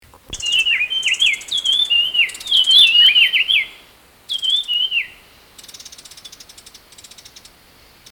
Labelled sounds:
Spot-breasted Wren (Pheugopedius maculipectus)
- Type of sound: song
- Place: Mexico camino hacia la cueva de los muñecos, 3 km al oeste del Naranjal, Ver, Mexico
- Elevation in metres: 1990
- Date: 2003-07-21 8:35